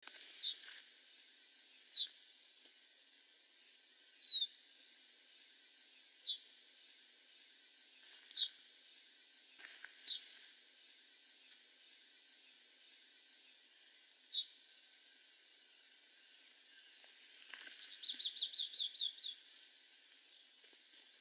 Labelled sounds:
Stripe-tailed Yellow Finch (Sicalis citrina)
- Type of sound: call, song
- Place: Pompéu, Minas Gerais, Brazil
- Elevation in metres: 700
- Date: 2022-05-12 07:00